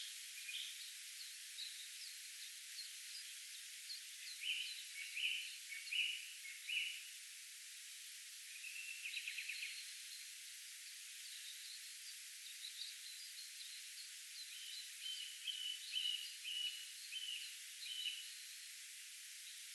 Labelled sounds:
Song Thrush (Turdus philomelos)
- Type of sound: song